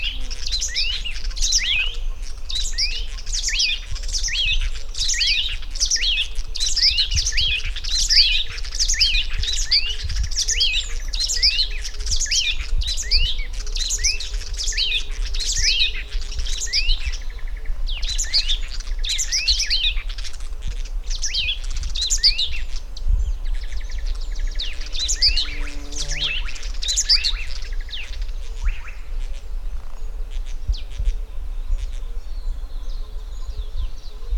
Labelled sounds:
Chubb's Cisticola (Cisticola chubbi)
- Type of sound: duet, song
- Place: Bamenda Highlands, Cameroon
- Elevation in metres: 2071
- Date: 2008-12-02 08:20